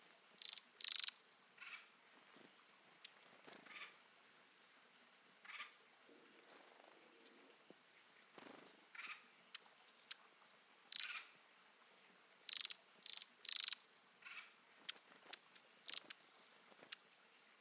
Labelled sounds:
Long-tailed Tit (Aegithalos caudatus)
- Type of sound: call, flight call, non-vocal, wingbeats
- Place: Underhill Farm, Peak National Park, Staffordshire, England, United Kingdom
- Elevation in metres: 340
- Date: 2018-01-06 09:30